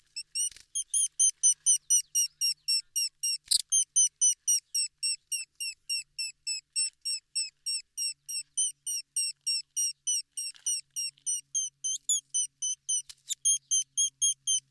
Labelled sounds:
Violet-crowned Hummingbird (Leucolia violiceps)
- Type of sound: alarm call, call
- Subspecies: ellioti
- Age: juvenile
- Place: Ahome, Sinaloa, Mexico
- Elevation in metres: 0
- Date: 2020-06-23 10:00
- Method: field recording, in the hand